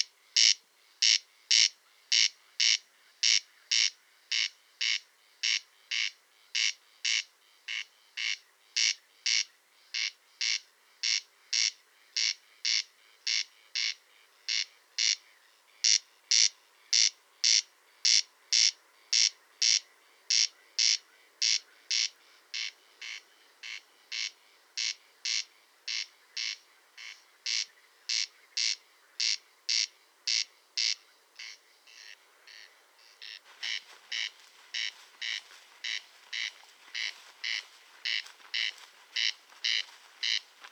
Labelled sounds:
Corn Crake (Crex crex)
- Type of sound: song